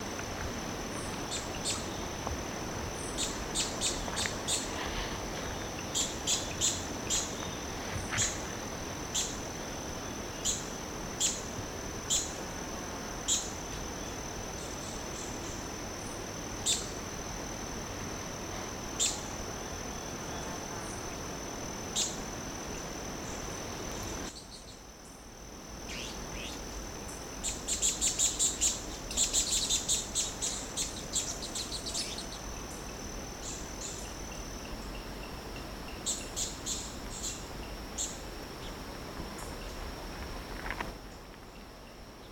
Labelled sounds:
Golden-crowned Warbler (Basileuterus culicivorus)
- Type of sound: alarm call, begging call, call
- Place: Parque Provincial Araucaria, San Pedro, Misiones, Argentina
- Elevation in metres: 550
- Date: 2019-03-20 17:50